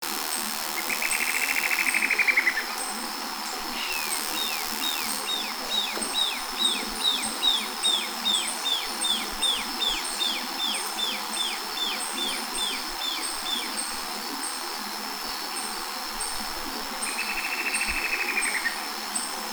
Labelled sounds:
Bahia Antwren (Herpsilochmus pileatus)
- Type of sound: song
- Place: Caravelas, Bahia, Brazil
- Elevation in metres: 30
- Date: 2017-04-22 07:00
- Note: FCF2069 - Fonoteca Casa da Floresta